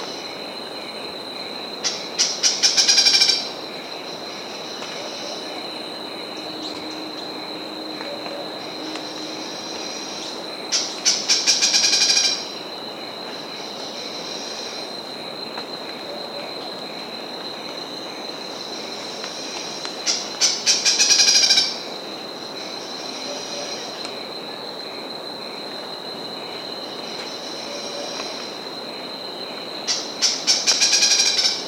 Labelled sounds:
Lineated Foliage-gleaner (Syndactyla subalaris)